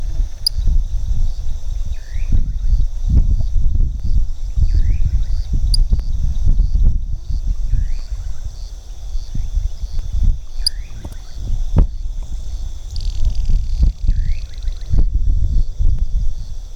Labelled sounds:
Sickle-winged Nightjar (Eleothreptus anomalus)
- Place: Isla Yacyreta, Dep Misiones, Paraguay
- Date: 2009-10-27 21:00